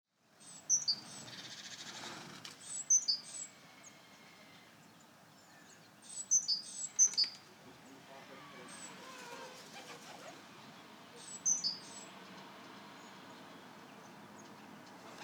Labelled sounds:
Great Tit (Parus major)
- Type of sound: alarm call
- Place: Cordes-sur-Ciel, Tarn, Occitanie, France
- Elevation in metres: 280
- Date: 2023-01-03 13:00